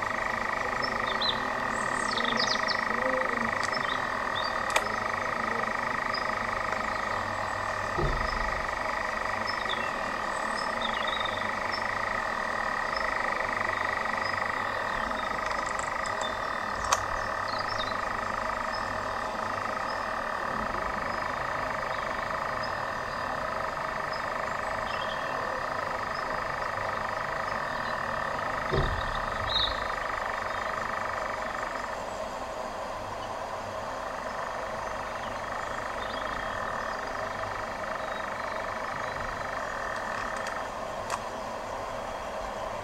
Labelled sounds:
European Nightjar (Caprimulgus europaeus)
- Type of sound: call